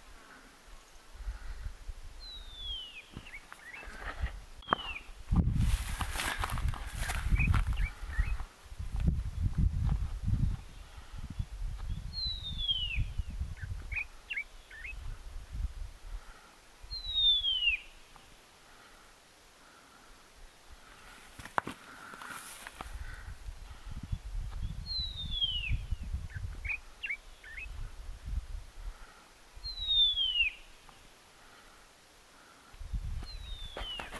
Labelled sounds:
Eastern Long-billed Lark (Certhilauda semitorquata)
- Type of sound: call